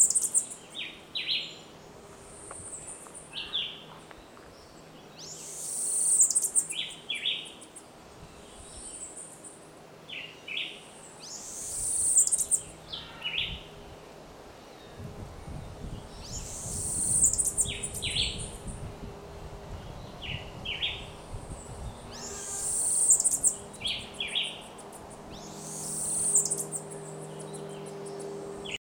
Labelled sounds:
Bananaquit (Coereba flaveola)
- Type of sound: song